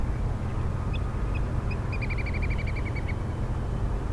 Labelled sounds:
Little Grebe (Tachybaptus ruficollis)
- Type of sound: nocturnal flight call
- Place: Arrondissement d'Orléans (near Chécy), Loiret, Centre-Val de Loire, France
- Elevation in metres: 110
- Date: 2022-05-09 00:15
- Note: enregistré non modifié. Appel unique d'un migrateur nocturne survolant un village. Diffusé comme "non" identifié" puis mystère résolu par la communauté